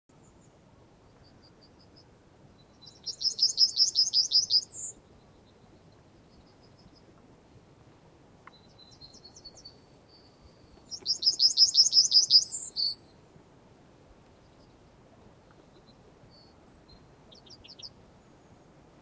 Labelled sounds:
Yellowhammer (Emberiza citrinella)
- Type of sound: song
- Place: Dahme-Spreewald (near Heidesee), Brandenburg, Germany
- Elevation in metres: 40
- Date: 2018-02-11 08:10